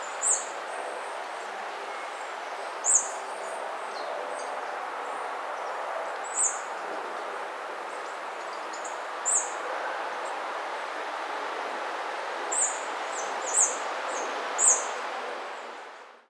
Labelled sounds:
Hawfinch (Coccothraustes coccothraustes)
- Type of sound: call
- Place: Muri bei Bern, Bern, Switzerland
- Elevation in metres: 500
- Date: 2021-01-22 14:30